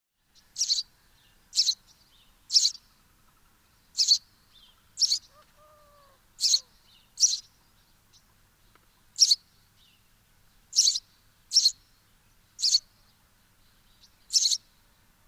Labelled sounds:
House Sparrow (Passer domesticus)
- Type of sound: call
- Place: Al Hubi, Ad Dakhiliyah ‍Governorate, Oman
- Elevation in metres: 380
- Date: 2023-01-30 08:30